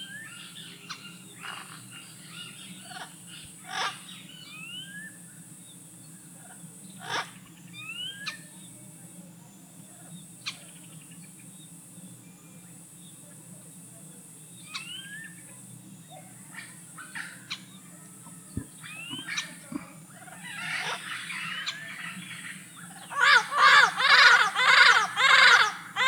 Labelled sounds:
Yellow-headed Amazon (Amazona oratrix)